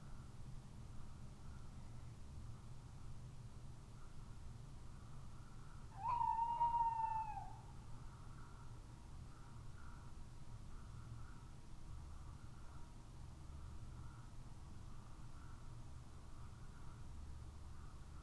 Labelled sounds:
Tawny Owl (Strix aluco)
- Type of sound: call